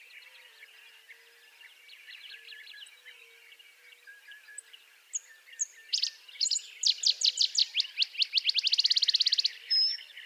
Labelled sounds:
Botteri's Sparrow (Peucaea botterii)
- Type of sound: dawn song